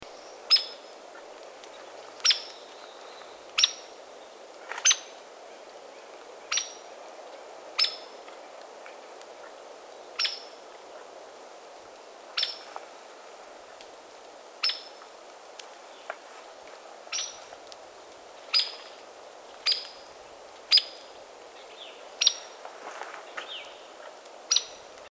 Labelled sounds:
Hairy Woodpecker (Leuconotopicus villosus)
- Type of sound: call
- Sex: female
- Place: Throop Peak Trail, Angeles National Forest, Los Angeles County, California, United States
- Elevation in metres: 2600
- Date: 2015-05-07 14:00